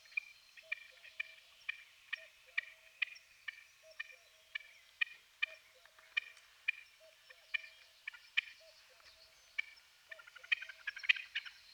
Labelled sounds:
Rock Partridge (Alectoris graeca)
- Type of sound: song